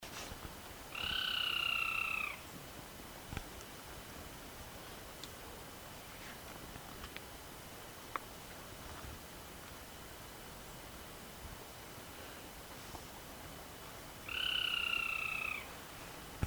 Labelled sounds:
Pale-bellied Tapaculo (Scytalopus griseicollis)
- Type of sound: song
- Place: Aurora Alta_Bogota, Colombia
- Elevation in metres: 2600
- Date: 2011-12-18 08:00